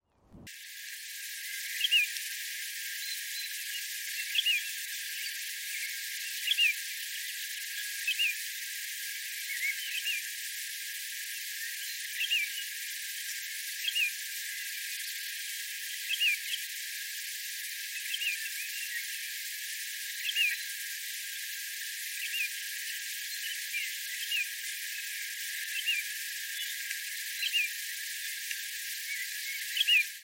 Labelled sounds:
Woodlark (Lullula arborea)
- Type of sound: alarm call
- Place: Gothenburg, Gothenburg Municipality, Västra Götaland County, Sweden
- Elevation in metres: 100
- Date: 2023-05-12 05:45